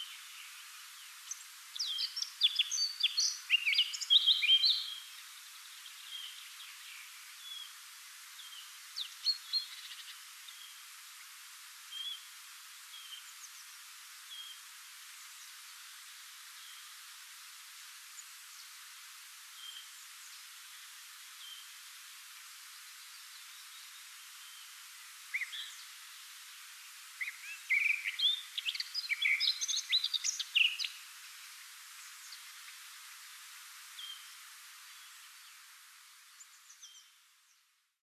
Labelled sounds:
Eurasian Blackcap (Sylvia atricapilla)
- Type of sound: song